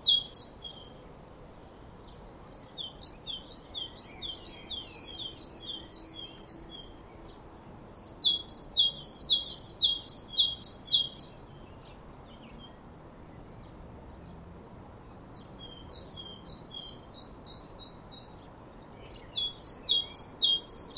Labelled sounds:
Great Tit (Parus major)
- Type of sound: song